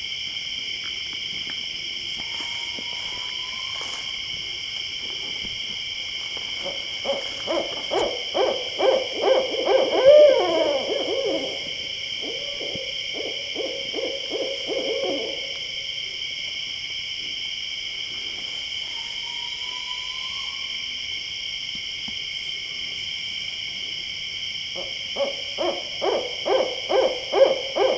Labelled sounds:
Barred Owl (Strix varia)